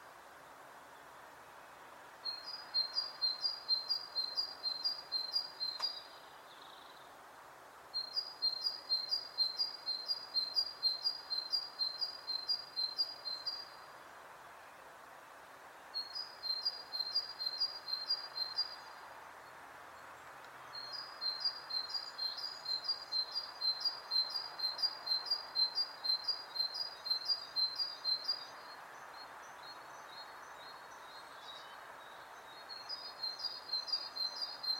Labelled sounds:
Great Tit (Parus major)
- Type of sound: song